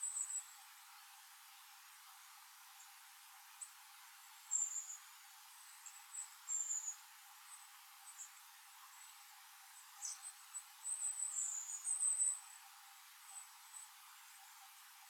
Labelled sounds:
Long-tailed Tit (Aegithalos caudatus)
- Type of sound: call